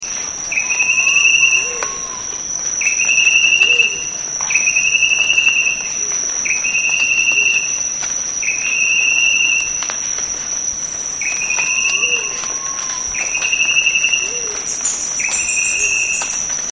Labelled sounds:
Grey-backed Tailorbird (Orthotomus derbianus)
- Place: Mount Makiling, Luzon, Philippines
- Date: 2009-04-19 06:00